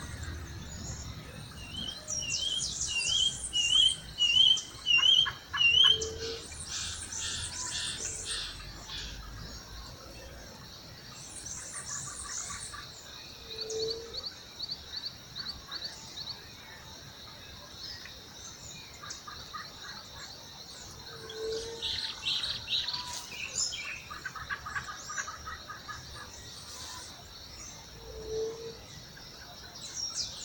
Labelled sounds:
Scrub Greenlet (Hylophilus flavipes)
- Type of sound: song
- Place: El Valle de Antón, Coclé Province, Panama
- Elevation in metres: 600
- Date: 2020-09-29 06:50